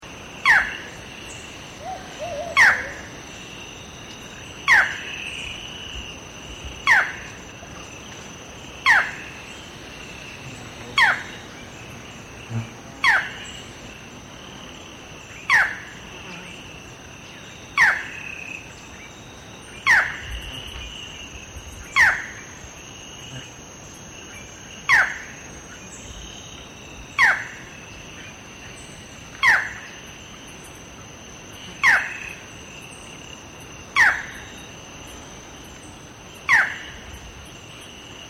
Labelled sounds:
Barred Forest Falcon (Micrastur ruficollis)
- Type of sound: Song
- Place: Serranías Beu & Chepete, Pilón Lajas Biosphere R., La Paz, Bolivia
- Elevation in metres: 750
- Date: 1998-09-17 17:37
- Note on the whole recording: At 1400 m. LNS #101644